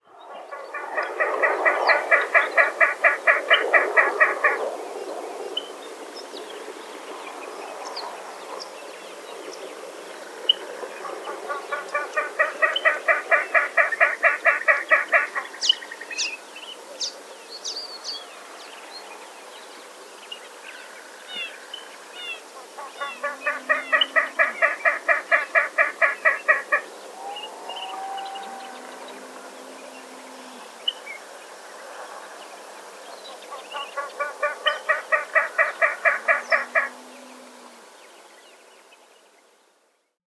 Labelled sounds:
African Snipe (Gallinago nigripennis)
- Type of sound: call
- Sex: female
- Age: adult
- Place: City of Matlosana (near Klerksdorp), Southern DC, North West, South Africa
- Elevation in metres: 1400
- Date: 2021-04-16 08:00
- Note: Bird calling from wetland area